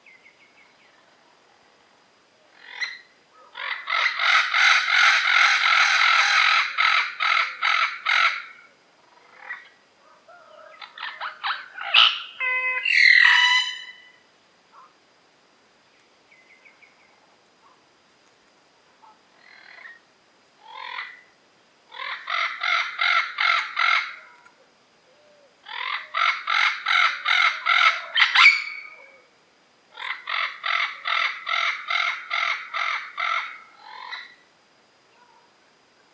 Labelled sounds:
Orange-winged Amazon (Amazona amazonica)
- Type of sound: song